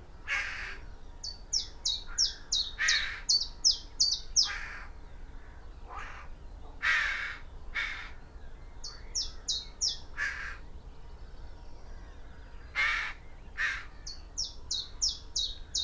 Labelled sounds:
Carrion Crow (Corvus corone)